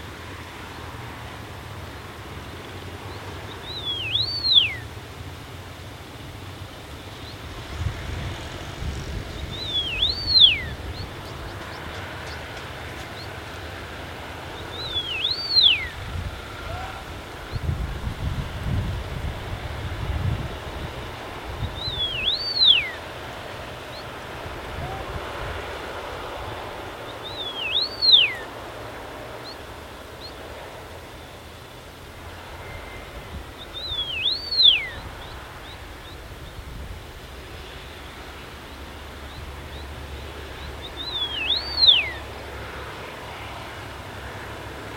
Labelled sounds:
Sunda Bush Warbler (Horornis vulcanius)
- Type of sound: song